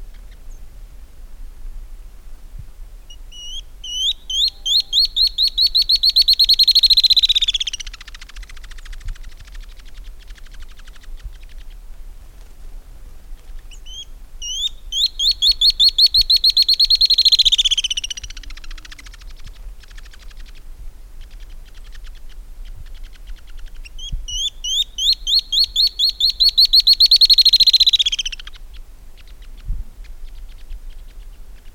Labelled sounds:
Vilcabamba Thistletail (Asthenes vilcabambae)
- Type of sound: song